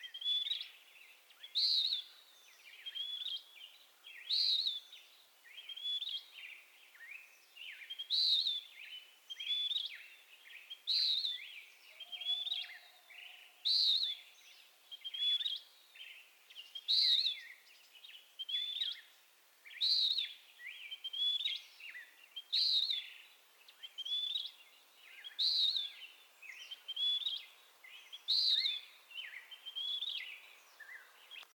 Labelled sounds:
Western Wood Pewee (Contopus sordidulus)
- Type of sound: dawn song